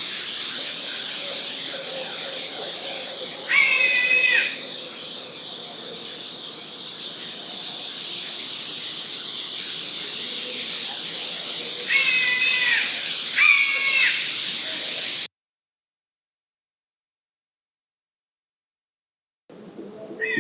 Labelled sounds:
Common Buzzard (Buteo buteo)
- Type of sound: begging call